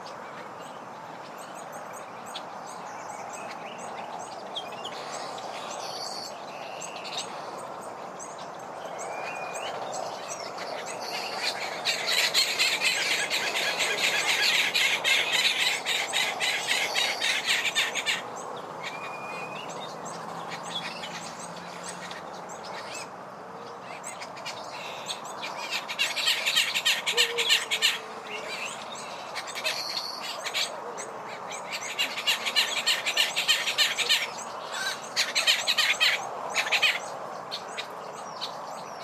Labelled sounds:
Hartlaub's Babbler (Turdoides hartlaubii)
- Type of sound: call
- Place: Kasane, Chobe, North-West District, Botswana
- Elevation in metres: 950
- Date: 2016-12-11 07:30
- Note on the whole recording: Bird seen and heard calling from a tree near a golf course besides the Chobe River